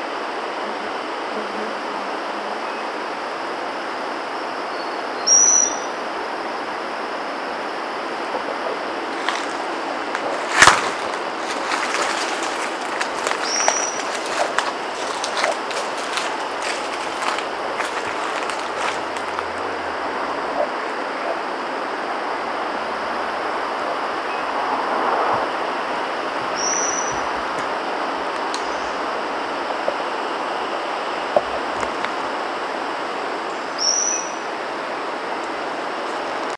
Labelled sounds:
Bornean Whistling Thrush (Myophonus borneensis)
- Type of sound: call